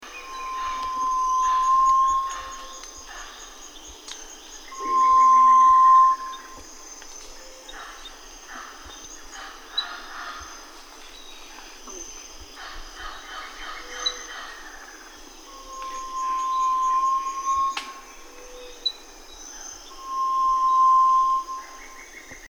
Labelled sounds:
White-throated Tinamou (Tinamus guttatus)
- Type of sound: song
- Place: Rebio do Gurupi, Brazil
- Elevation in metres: 40
- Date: 2017-12-10 05:00